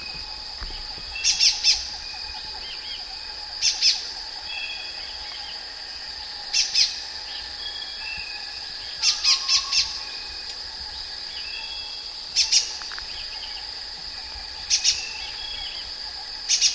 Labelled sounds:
Bornean Spiderhunter (Arachnothera everetti)
- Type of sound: call, song
- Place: Bakalalan, Sarawak, Borneo, Malaysia
- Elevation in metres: 1200
- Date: 2014-11-04 16:30